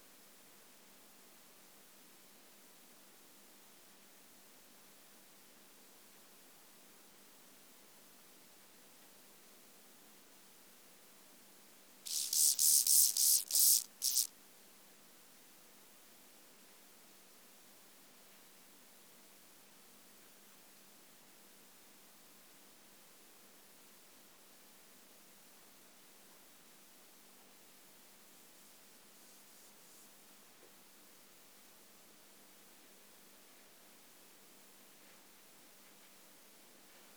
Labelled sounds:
Chorthippus mollis
- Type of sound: calling song